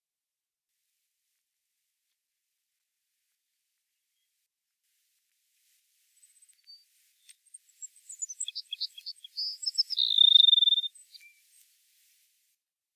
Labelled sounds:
Cassin's Sparrow (Peucaea cassinii)
- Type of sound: song